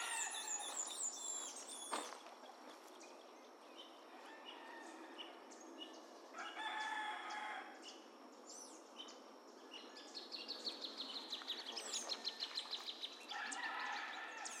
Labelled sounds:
Plain Thornbird (Phacellodomus inornatus)